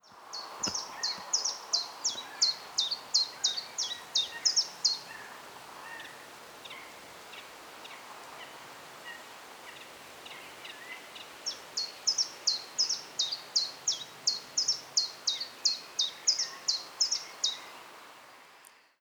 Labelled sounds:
Common Chiffchaff (Phylloscopus collybita)
- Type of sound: song
- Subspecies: collybita
- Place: La Sauzière-Saint-Jean, Tarn, Occitanie, France
- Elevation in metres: 170
- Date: 2017-04-15 17:00
- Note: Song with interspersed double notes. High-pass filter (1500Hz, 6dB)